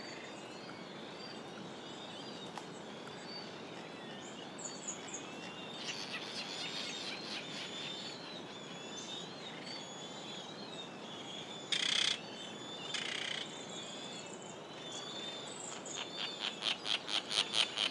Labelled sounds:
White Tern (Gygis alba)
- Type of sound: call